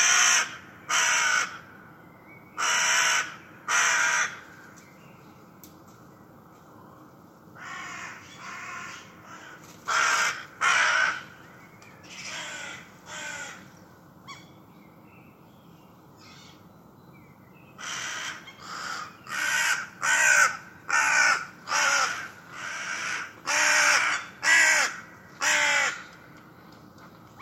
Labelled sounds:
Hooded Crow (Corvus cornix)
- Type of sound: alarm call